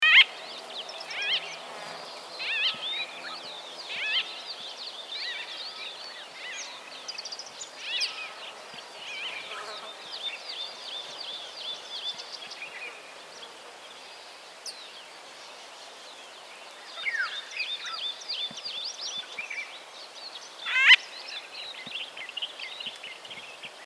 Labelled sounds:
White-fronted Bee-eater (Merops bullockoides)
- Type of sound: call
- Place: PDs Patch, W of Arusha, Arusha Region, Tanzania
- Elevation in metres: 1400
- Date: 2017-11-07 13:14